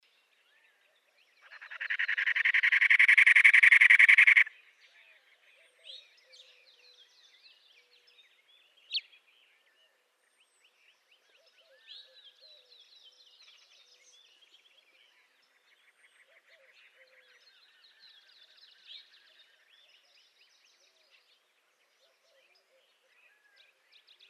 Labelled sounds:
Cactus Wren (Campylorhynchus brunneicapillus)
- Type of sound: song
- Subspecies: couesi
- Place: Portal, Arizona, United States
- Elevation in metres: 1400
- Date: 2015-06-05 05:17
- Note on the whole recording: singing from the top of a tall mesquite, then moved to the top of a 20m sycamore